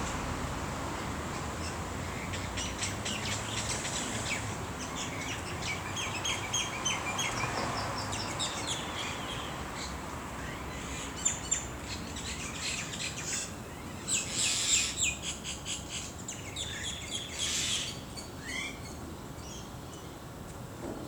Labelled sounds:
Common Myna (Acridotheres tristis)